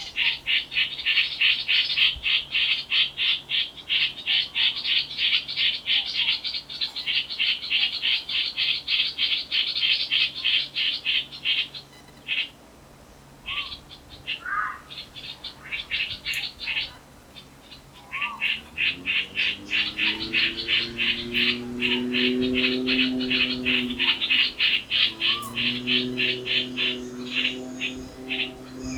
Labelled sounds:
Streak-eared Bulbul (Pycnonotus conradi)